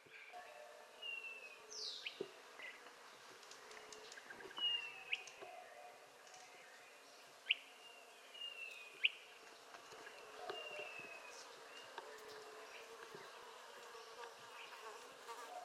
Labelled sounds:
Rufous-backed Thrush (Turdus rufopalliatus)
- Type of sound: call